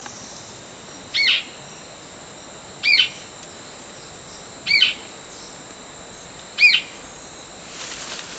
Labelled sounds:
White-browed Antbird (Myrmoborus leucophrys)
- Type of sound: call
- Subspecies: erythrophrys
- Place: Santa María, Boyacá, Colombia
- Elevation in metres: 800
- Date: 2016-06-22 15:00